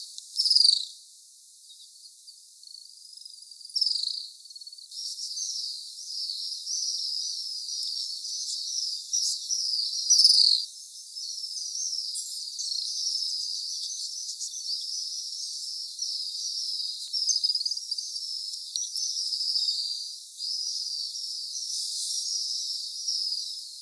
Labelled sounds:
Little Swift (Apus affinis)
- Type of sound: flight call
- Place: Babati, Manyara Region, Tanzania
- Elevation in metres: 1000
- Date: 2018-06-13 18:00